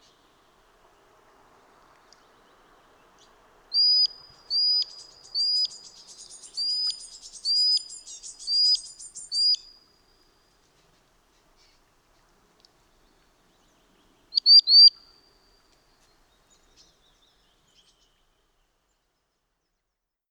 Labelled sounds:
Common Sandpiper (Actitis hypoleucos)